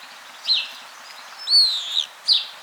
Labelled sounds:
Common Swift (Apus apus)
- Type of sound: flight call
- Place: Cap Leucate, Leucate, Langeudoc-Rousillon, France
- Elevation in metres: 40
- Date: 2018-05-19 06:30